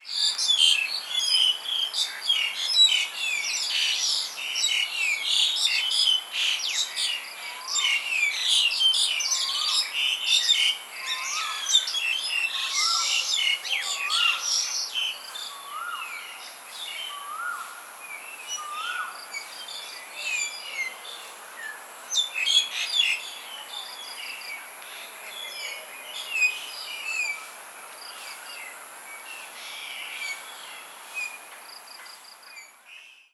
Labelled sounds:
Black-collared Starling (Gracupica nigricollis)
- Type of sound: call, subsong
- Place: Queen Sirikit Park (near Bangkok), Chatuchak, Bangkok, Thailand
- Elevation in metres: 0
- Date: 2023-11-12 09:00